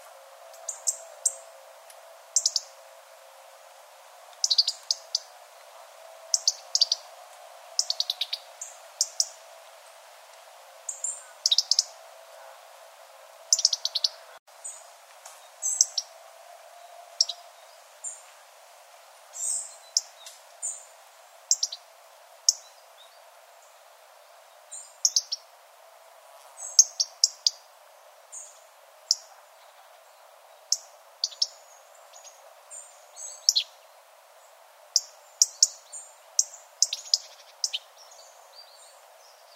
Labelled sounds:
European Robin (Erithacus rubecula)
- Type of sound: call